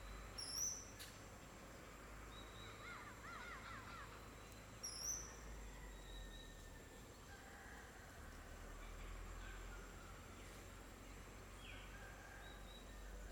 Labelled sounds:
Ochre-lored Flatbill (Tolmomyias flaviventris)
- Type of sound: song
- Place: Colosó, Sucre, Colombia
- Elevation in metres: 140
- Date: 2017-02-26 17:00